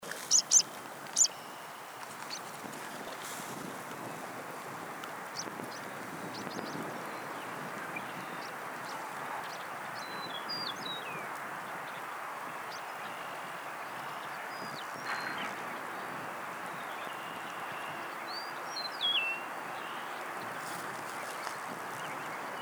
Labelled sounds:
Sprague's Pipit (Anthus spragueii)
- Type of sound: flight call
- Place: LSU campus, Baton Rouge, EBR parish, Louisiana, United States
- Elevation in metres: 10
- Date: 2013-04-02 11:30
- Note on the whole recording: Two birds flushed from recently cut hayfield on university campus. Loudest calls at start, as they ascended, but another set of doubled calls audible after about 45sec, shortly before they returned to the ground